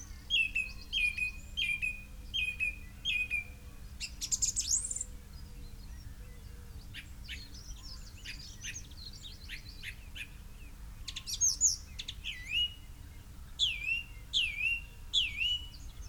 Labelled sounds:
Song Thrush (Turdus philomelos)
- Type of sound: song